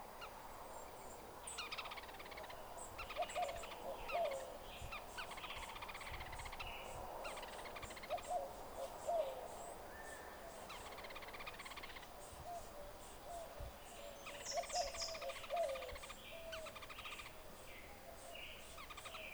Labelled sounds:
Rufous-crowned Sparrow (Aimophila ruficeps)
- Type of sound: call